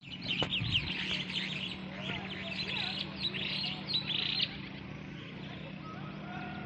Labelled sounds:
Superb Starling (Lamprotornis superbus)
- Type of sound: call, song
- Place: Mandegee farm, oloitoktok, Kenya
- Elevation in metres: 1500
- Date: 2020-11-11 18:09